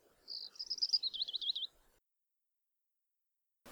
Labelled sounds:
Radde's Accentor (Prunella ocularis)
- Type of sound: song
- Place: Demirkazık, Çamardı, Nigde, Turkey
- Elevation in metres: 1600
- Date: 2011-05-01